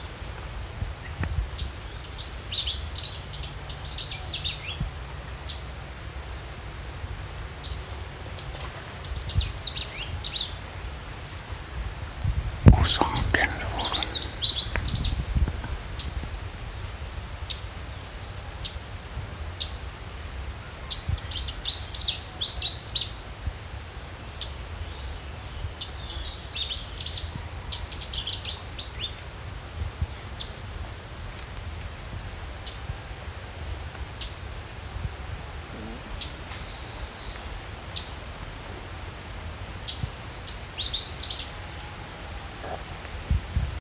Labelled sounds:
Canada Warbler (Cardellina canadensis)